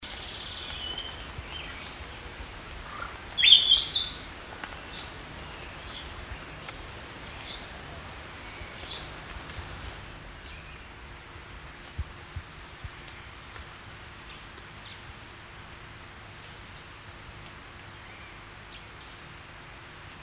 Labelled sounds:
Bay Wren (Cantorchilus nigricapillus)
- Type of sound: song
- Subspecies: nigricapillus
- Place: El Oro: Reserva Buenaventura 9 km WNW Piñas, Ecuador
- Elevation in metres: 650
- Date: 2008-01-19 07:00